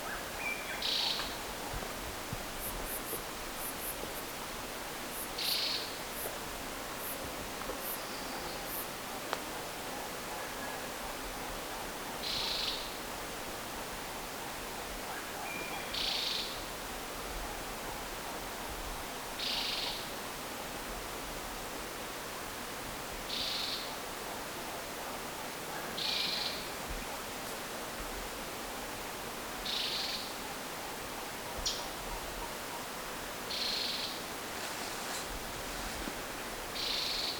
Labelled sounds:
Cinnamon Bracken Warbler (Bradypterus cinnamomeus)
- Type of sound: call
- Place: Suni camp surroundings, daily trips, Chita Forest, southern Udzungwa Scarp, Tanzania
- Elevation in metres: 1651
- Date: 2019-07-13 11:16